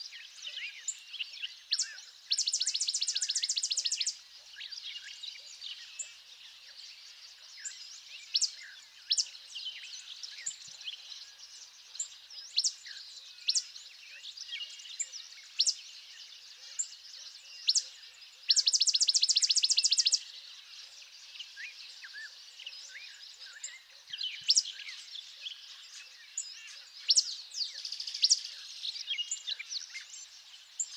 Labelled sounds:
Bridled Sparrow (Peucaea mystacalis)
- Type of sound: song
- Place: San Pablo Etla, San Pablo Etla, Oaxaca, Mexico
- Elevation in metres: 2300
- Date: 2023-07-01 05:35